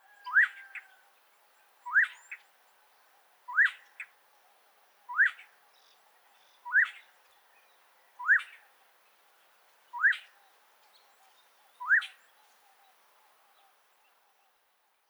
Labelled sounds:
Yellow-crowned Gonolek (Laniarius barbarus)
- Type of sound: song
- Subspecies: barbarus
- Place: Diembéring (dunes), Oussouye, Casamance, Senegal
- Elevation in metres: 10
- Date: 2017-03-07 08:15
- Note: Male briefly dueting with one or two females